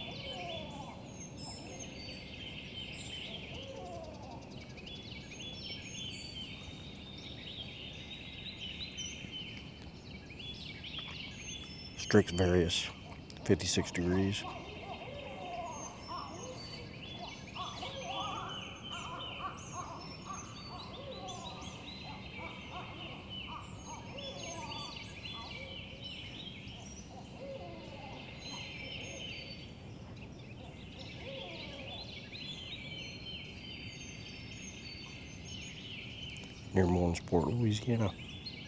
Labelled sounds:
Barred Owl (Strix varia)